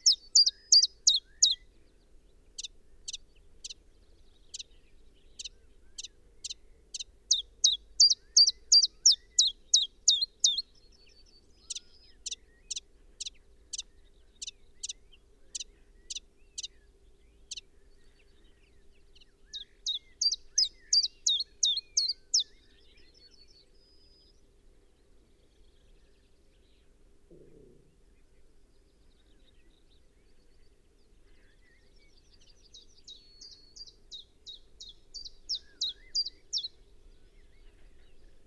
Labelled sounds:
Common Chiffchaff (Phylloscopus collybita)
- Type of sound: song